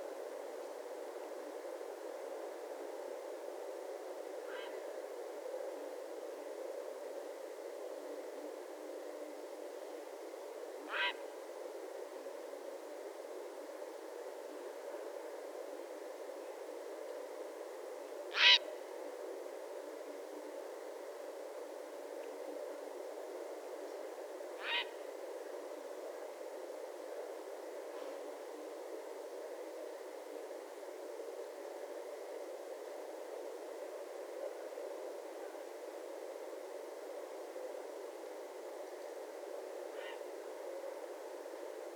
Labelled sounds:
Grey Heron (Ardea cinerea)
- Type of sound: nocturnal flight call